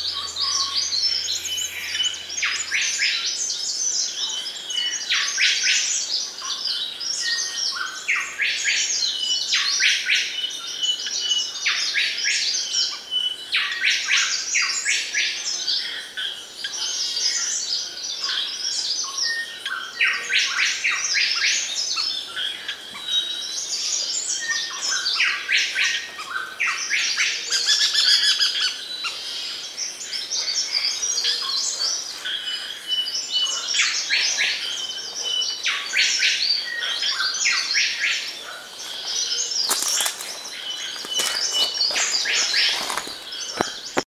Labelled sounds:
Hooded Whistler (Pachycephala implicata)
- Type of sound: song